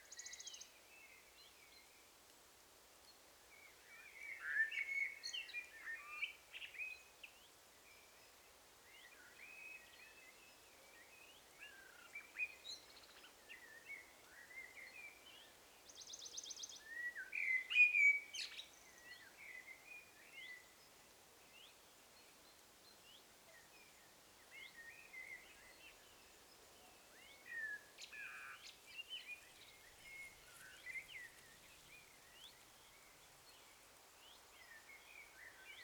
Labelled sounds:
Common Blackbird (Turdus merula)
- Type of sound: song